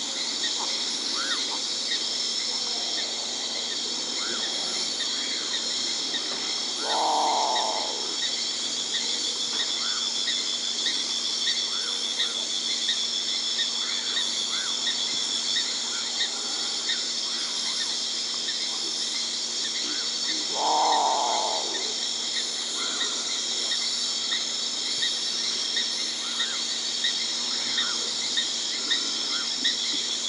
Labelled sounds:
Great Potoo (Nyctibius grandis)
- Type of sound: song